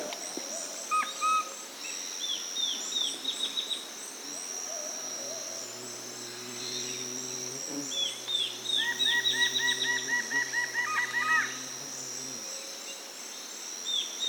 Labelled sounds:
Dot-winged Antwren (Microrhopias quixensis)
- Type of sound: song
- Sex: male
- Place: Orquidea del Manu, Abuná, Departamento de Pando, Bolivia
- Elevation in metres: 140
- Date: 2021-10-04 06:44
- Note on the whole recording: natural song of Dot-winged Antwren (Microrhopias quixensis)